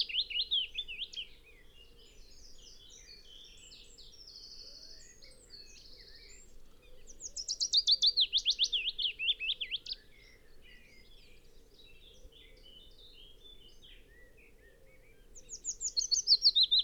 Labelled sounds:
Willow Warbler (Phylloscopus trochilus)
- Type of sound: song